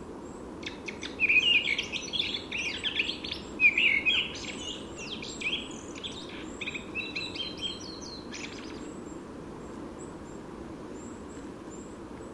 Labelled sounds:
Mistle Thrush (Turdus viscivorus)